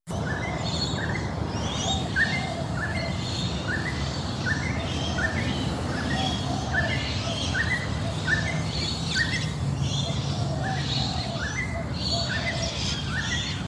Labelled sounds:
Little Friarbird (Philemon citreogularis)
- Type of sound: call
- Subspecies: citreogularis
- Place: Aspley, Brisbane City, Queensland, Australia
- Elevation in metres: 30
- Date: 2020-02-11 05:57